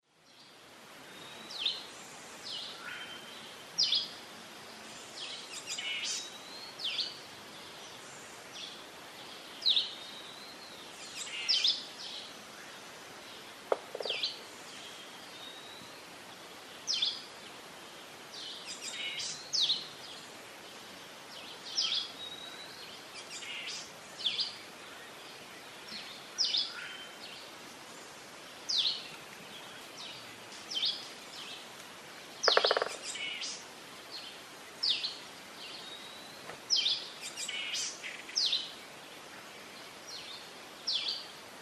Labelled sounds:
Chivi Vireo (Vireo chivi)
- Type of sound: song
- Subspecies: griseobarbatus
- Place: Reserva Natural La Ceiba (Zapotillo - Loja) Balsa Real, Ecuador
- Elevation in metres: 360
- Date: 2015-03-01 09:00